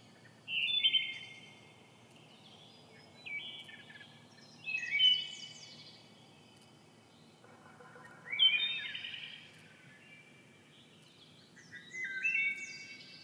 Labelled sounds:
Wood Thrush (Hylocichla mustelina)
- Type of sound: song